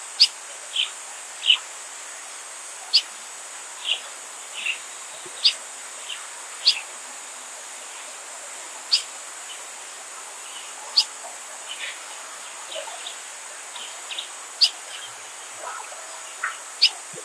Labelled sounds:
Pacific Swallow (Hirundo tahitica)
- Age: adult
- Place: Tampines Eco Green, Singapore
- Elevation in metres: 10
- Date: 2021-06-09 11:26
- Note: Bird calling while perched on a stick